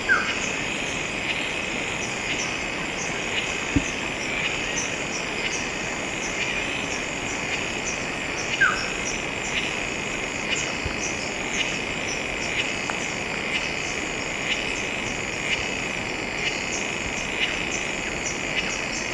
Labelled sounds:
Blue-rumped Pitta (Hydrornis soror)
- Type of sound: song